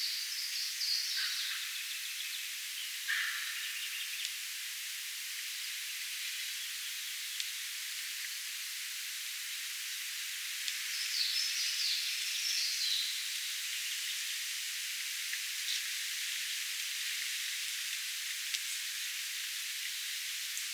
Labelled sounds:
Two-barred Warbler (Phylloscopus plumbeitarsus)
- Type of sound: song